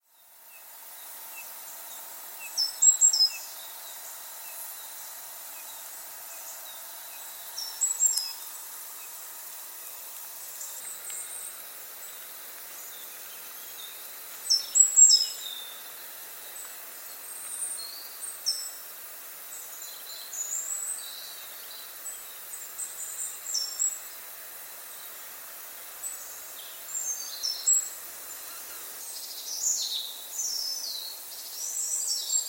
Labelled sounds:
Short-toed Treecreeper (Certhia brachydactyla)
- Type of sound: call, song
- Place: Pinhal da Gelfa (near Vila Praia de Âncora), Caminha, Viana do Castelo, Portugal
- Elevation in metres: 10
- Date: 0221-04-09 12:06